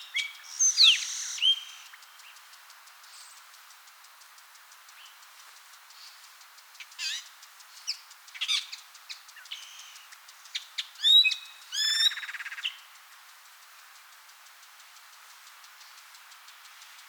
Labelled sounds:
Austral Blackbird (Curaeus curaeus)
- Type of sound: song